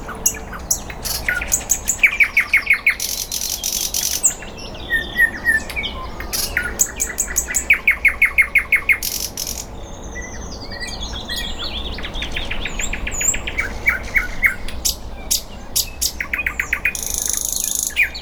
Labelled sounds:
Thrush Nightingale (Luscinia luscinia)
- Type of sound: song